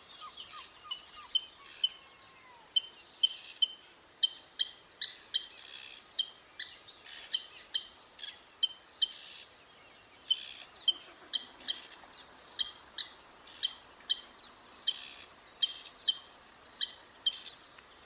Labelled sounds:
Water Rail (Rallus aquaticus)
- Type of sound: alarm call